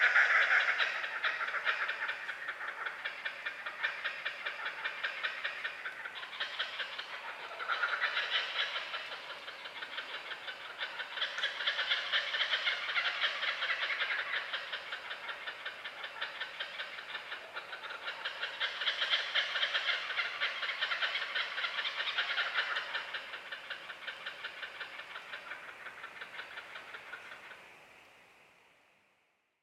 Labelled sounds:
Laughing Kookaburra (Dacelo novaeguineae)
- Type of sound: song